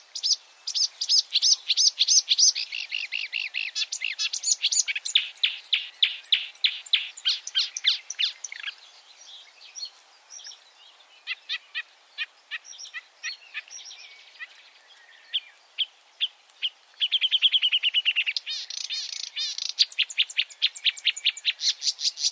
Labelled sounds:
Marsh Warbler (Acrocephalus palustris)
- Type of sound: song